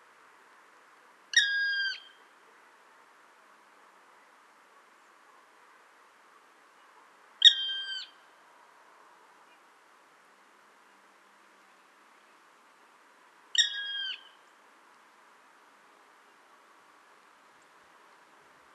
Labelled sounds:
Black Woodpecker (Dryocopus martius)
- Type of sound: song